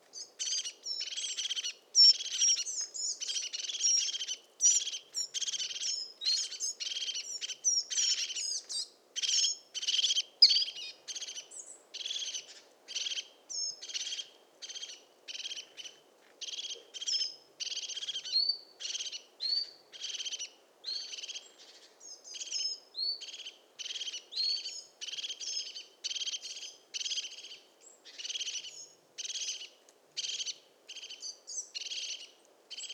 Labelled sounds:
European Crested Tit (Lophophanes cristatus)
- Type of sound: alarm call
- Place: Grande-Rivière Château, Jura, Bourgogne-Franche-Comté, France
- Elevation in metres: 1100
- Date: 2021-03-28 08:00